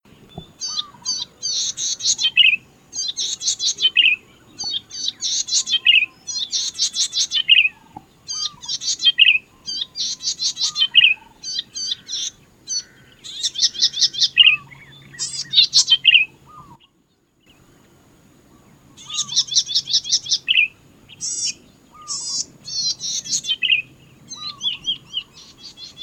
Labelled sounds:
Golden-headed Cisticola (Cisticola exilis)
- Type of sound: call, song
- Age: adult
- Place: Tambon Bang Phra, Amphoe Si Racha, Chang Wat Chon Buri, Thailand
- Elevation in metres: 60
- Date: 2020-05-09 08:30